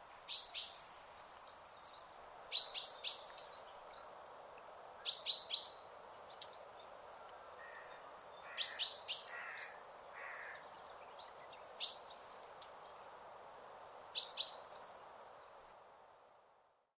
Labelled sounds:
Common Chaffinch (Fringilla coelebs)